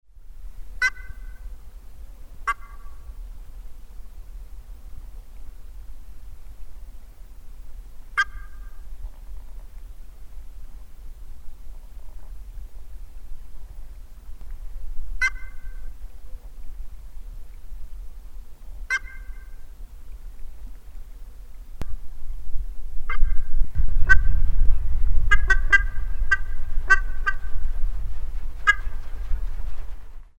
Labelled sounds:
Andean Ibis (Theristicus branickii)
- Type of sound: call
- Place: Layamani area, Japumayo Valley, Cusco, Peru
- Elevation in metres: 4150
- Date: 2009-06-15 10:40